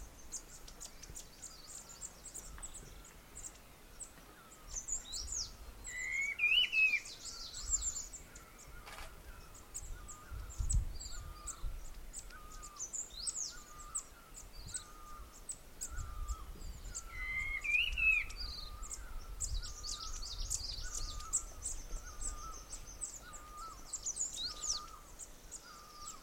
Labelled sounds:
Burmese Bushtit (Aegithalos sharpei)
- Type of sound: call
- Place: Mount Victoria, Myanmar
- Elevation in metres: 2800
- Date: 2016-03-31 10:00
- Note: 2800m. Flock just above junction giving soft contact calls. Also Great Barbet distantly and Streak-throated Barwing close by. Black-bibbed Tit attending same flock